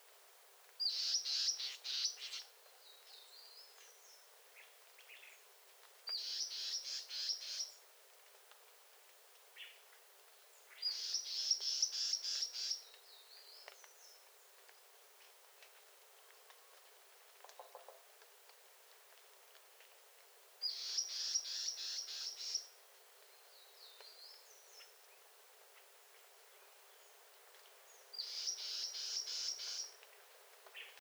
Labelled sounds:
Rufous-tailed Antbird (Drymophila genei)
- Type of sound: song